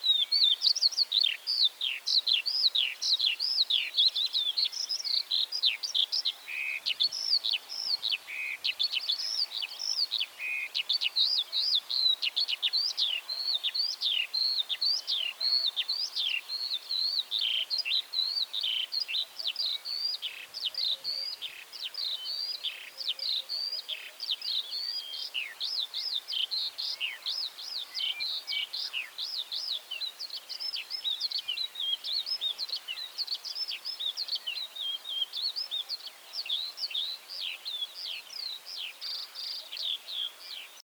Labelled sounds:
Dupont's Lark (Chersophilus duponti)
- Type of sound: song